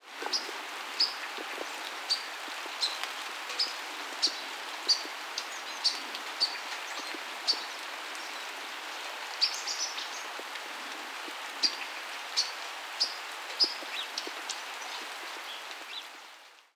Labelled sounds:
European Pied Flycatcher (Ficedula hypoleuca)
- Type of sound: call
- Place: Gemeinde Schlins (near Schlins), Feldkirch, Vorarlberg, Austria
- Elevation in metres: 500
- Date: 2021-08-28 09:00
- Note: background noise is rain, in this region and this season characteristic migrating bird during rainy weather ("rainbird")